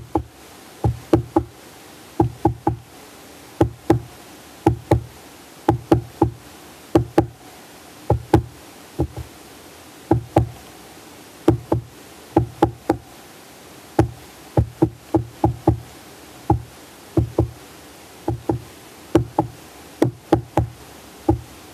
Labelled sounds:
Black Woodpecker (Dryocopus martius)
- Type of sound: drumming